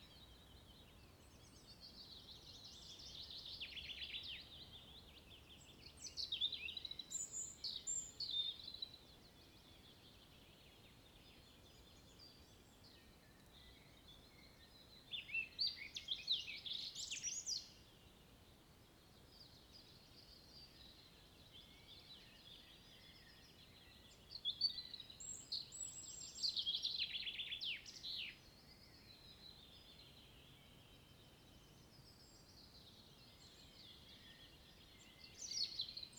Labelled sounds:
European Robin (Erithacus rubecula)
- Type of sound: song